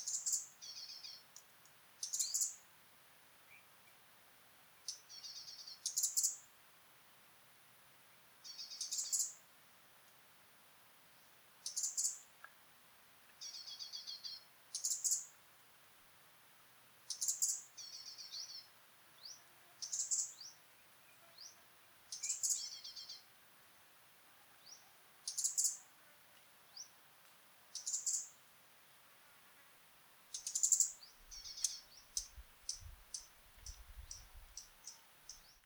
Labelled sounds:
Scarlet-backed Flowerpecker (Dicaeum cruentatum)
- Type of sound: call